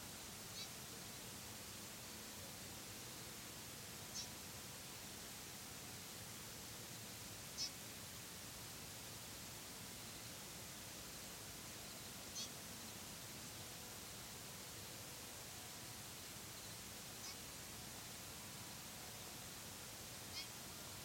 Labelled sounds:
Trumpeter Finch (Bucanetes githagineus)
- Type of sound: call, flight call, nocturnal flight call
- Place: Province de Boulemane, Fès-Meknès, Morocco
- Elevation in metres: 950
- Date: 2020-05-07 02:25